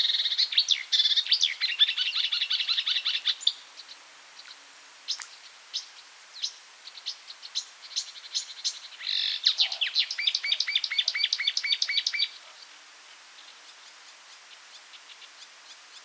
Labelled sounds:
Marsh Warbler (Acrocephalus palustris)
- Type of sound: song